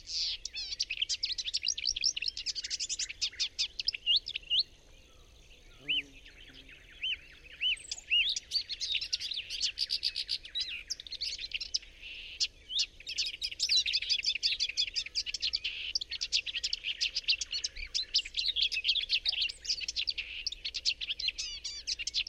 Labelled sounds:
Marsh Warbler (Acrocephalus palustris)
- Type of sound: song